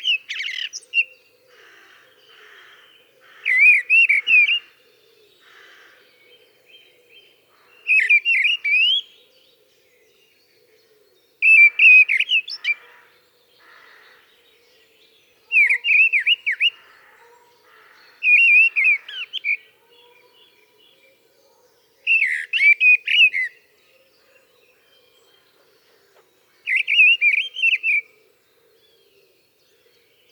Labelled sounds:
Mistle Thrush (Turdus viscivorus)
- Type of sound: song